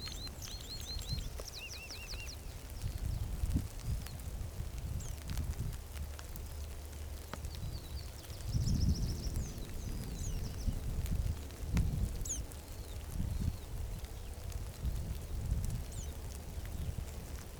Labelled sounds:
Red-throated Pipit (Anthus cervinus)